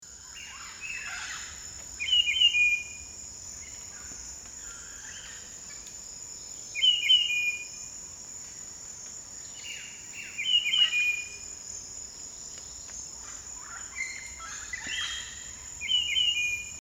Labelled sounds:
White-breasted Wood Wren (Henicorhina leucosticta)
- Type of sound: song
- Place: Pipeline road - begin, Panama
- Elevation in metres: 70
- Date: 2013-04-24 08:45
- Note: variation of one of the many songs of this bird